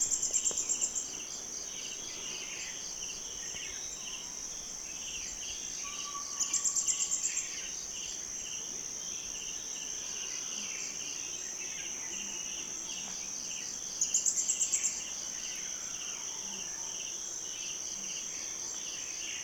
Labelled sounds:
Andaman Flowerpecker (Dicaeum virescens)
- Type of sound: song
- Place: Shyam Nagar, North Andaman Islands India, India
- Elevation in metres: 10
- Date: 2022-03-19 05:21